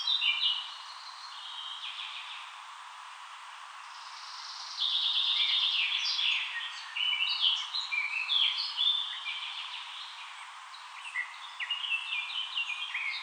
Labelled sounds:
Eurasian Blackcap (Sylvia atricapilla)
- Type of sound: song